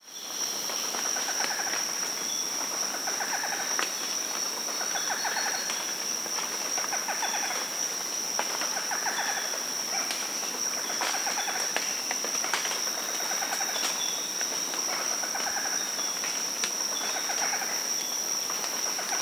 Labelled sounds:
Barred Forest Falcon (Micrastur ruficollis)
- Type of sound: call
- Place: Porto Alegre camp -- Biological Dynamics of Forest Fragments Project, Brazil
- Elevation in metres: 120
- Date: 2018-07-20 05:51